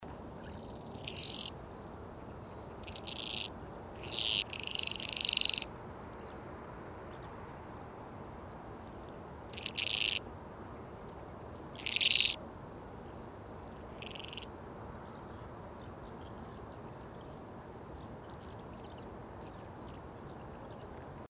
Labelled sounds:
Calandra Lark (Melanocorypha calandra)
- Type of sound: flight call
- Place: Alfés, el Segrià, Catalunya, Spain
- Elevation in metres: 220
- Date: 2023-12-30 11:00